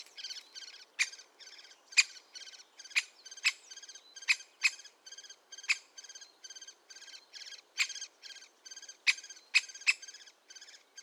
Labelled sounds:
Great Spotted Woodpecker (Dendrocopos major)
- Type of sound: begging call, call
- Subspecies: brevirostris
- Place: Bol'shaya Rechka, Irkutsky District, Irkutskaya oblast', Russian Federation
- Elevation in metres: 460
- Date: 2019-06-18 11:00